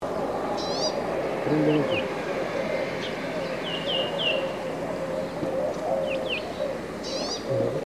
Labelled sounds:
Nile Valley Sunbird (Hedydipna metallica)
- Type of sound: call
- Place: Mudayy, Dhofar Governorate, Oman
- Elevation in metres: 550
- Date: 2018-11-18 08:00